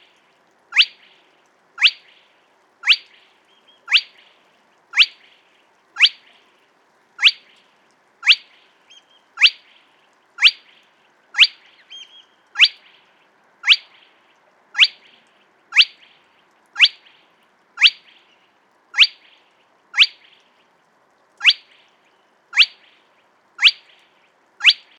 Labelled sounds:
Spotted Crake (Porzana porzana)
- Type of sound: song